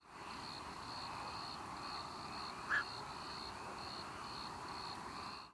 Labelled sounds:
Black-crowned Night Heron (Nycticorax nycticorax)
- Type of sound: flight call, nocturnal flight call
- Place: Villeneuve-lès-Maguelone, Hérault, Occitanie, France
- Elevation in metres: 0
- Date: 2020-06-10 23:30